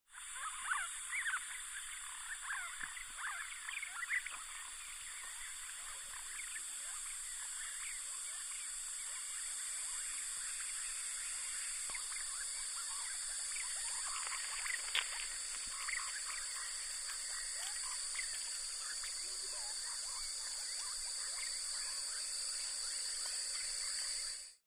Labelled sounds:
Stone Partridge (Ptilopachus petrosus)
- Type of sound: call
- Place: Mole National Park, Ghana
- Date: 2022-03-17 18:30